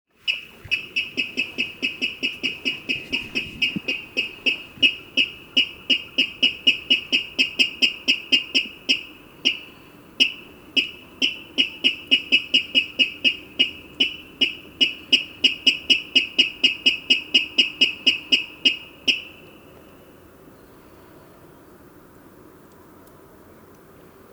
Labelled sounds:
Water Rail (Rallus aquaticus)
- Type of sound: song
- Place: Stange, Hedmark, Norway
- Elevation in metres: 150
- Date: 2019-05-19 23:04